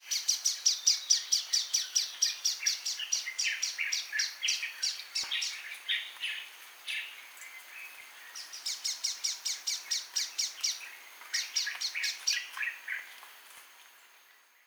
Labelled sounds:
Black-faced Prinia (Prinia melanops)
- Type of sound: call
- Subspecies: obscura
- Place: Kibira Forest NP (Teza), Burundi
- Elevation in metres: 2200
- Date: 2019-07-14 10:15